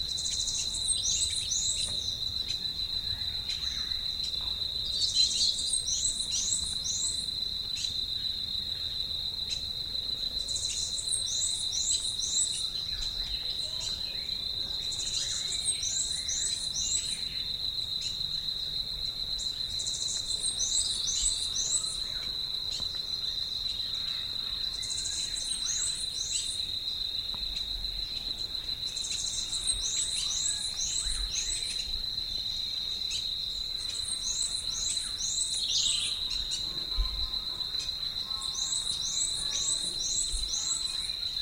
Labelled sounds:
Bananaquit (Coereba flaveola)
- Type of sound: song
- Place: Tena, Laguna de pedro palo, Cundinamarca, Colombia
- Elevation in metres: 2000
- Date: 2005-08-22 6:46